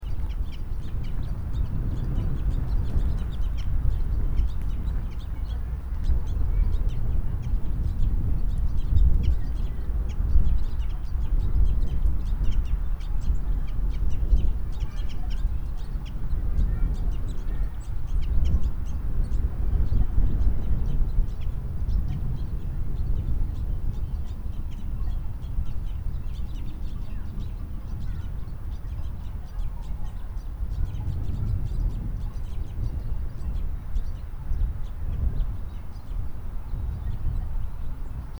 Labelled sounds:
Red Crossbill (Loxia curvirostra)
- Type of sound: call
- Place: Trento, Provincia di Trento, Trentino-Alto Adige, Italy
- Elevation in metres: 1600
- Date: 2018-09-23 14:00